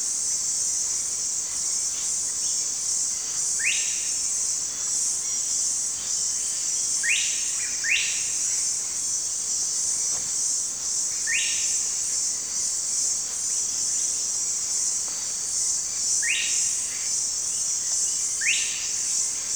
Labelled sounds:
Common Square-tailed Drongo (Dicrurus ludwigii)
- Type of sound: call